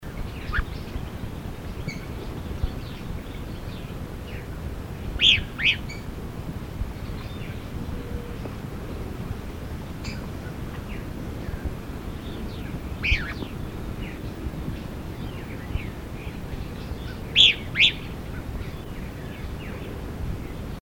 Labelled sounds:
Pacific Elaenia (Myiopagis subplacens)
- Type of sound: call
- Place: Guayas: Colinas de Engunga, Ecuador
- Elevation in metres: 150
- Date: 1992-07-25 06:21